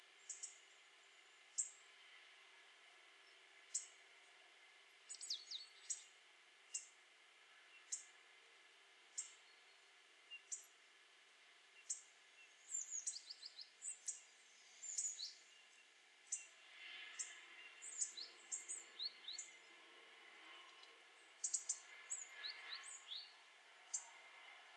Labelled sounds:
Hawfinch (Coccothraustes coccothraustes)
- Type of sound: call
- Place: Kudowa-Zdrój, Powiat kłodzki, Dolnośląskie, Poland
- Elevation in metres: 380
- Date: 2020-11-09 08:10